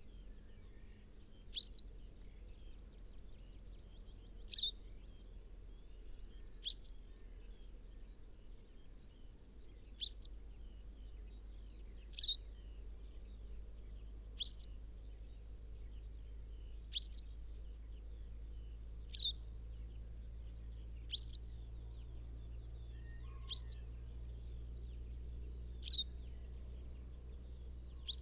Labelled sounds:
Western Yellow Wagtail (Motacilla flava)